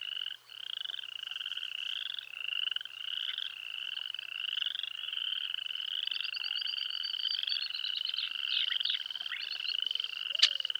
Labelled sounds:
Red-winged Blackbird (Agelaius phoeniceus)